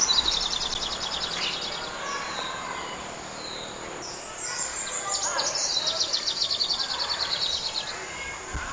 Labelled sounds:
Black Sunbird (Leptocoma aspasia)
- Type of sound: song
- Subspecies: auriceps
- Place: Weda, Central Halmahera, North Maluku, Indonesia
- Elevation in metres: 200
- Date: 2013-09-14 10:30